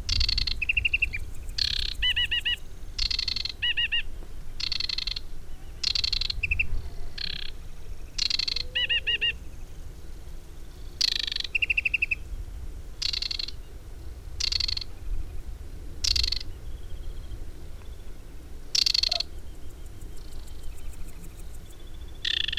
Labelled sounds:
Aquatic Warbler (Acrocephalus paludicola)
- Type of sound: song